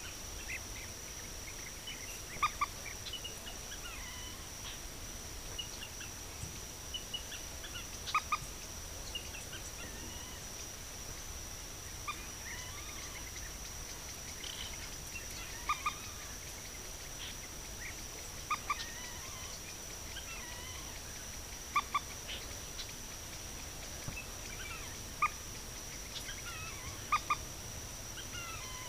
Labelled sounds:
Common Moorhen (Gallinula chloropus)
- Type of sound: call